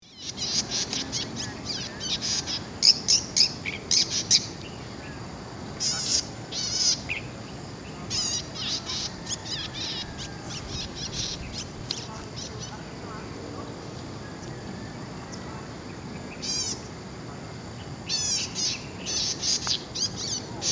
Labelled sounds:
Golden-headed Cisticola (Cisticola exilis)
- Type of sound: song
- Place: La Loma Catholic Cemetery, Caloocan City, Metro Manila, Philippines
- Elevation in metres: 20
- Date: 2014-03-24 08:10
- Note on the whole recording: A bird singing from within a grass tussock